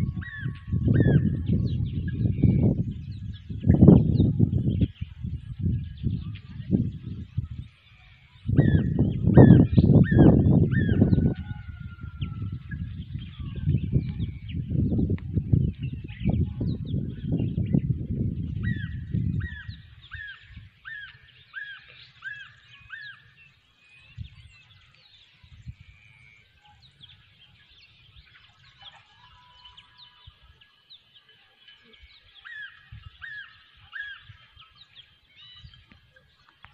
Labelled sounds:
Abyssinian Scimitarbill (Rhinopomastus minor)
- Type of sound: song